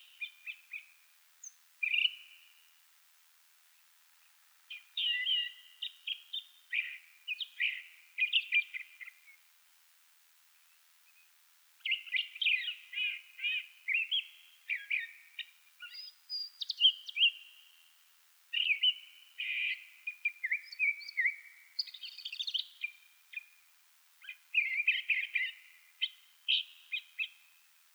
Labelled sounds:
Crissal Thrasher (Toxostoma crissale)
- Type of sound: song